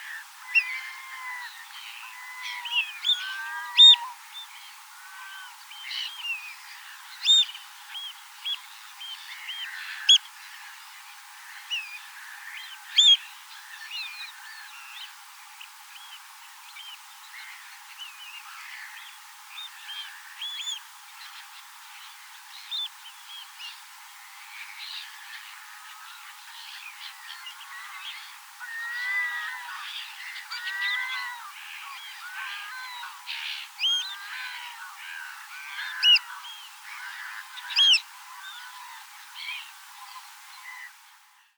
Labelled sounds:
European Herring Gull (Larus argentatus)